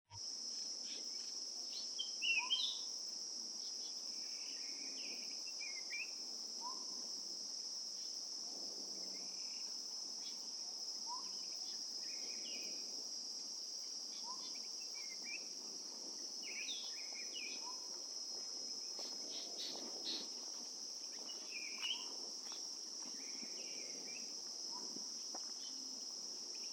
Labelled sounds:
Black-crested Bulbul (Rubigula flaviventris)
- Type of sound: call, song
- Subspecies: johnsoni
- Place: Khao Yai National Park, Nakhon Ratchasima, Thailand
- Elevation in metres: 750
- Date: 2017-07-22 07:13